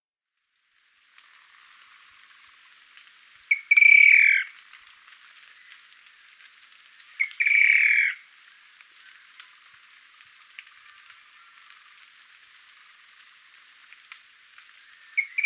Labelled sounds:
Chachapoya Antpitta (Grallaria gravesi)
- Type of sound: song
- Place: Abra Barra Negro, Amazonas, Peru
- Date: 2008-01-07 10:20
- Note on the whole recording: ID certainty 100%. (Archiv. tape 527 side A track 58 seq. A)